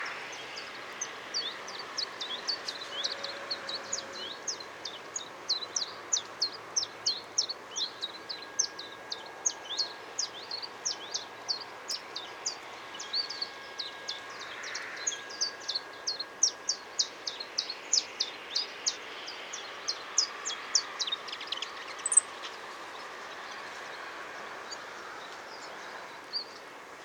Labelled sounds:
Common Chiffchaff (Phylloscopus collybita)
- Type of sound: alarm call, call, learning song, song, trill
- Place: Herblay, Val-d'Oise, Île-de-France, France
- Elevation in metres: 20
- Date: 2020-11-28 08:00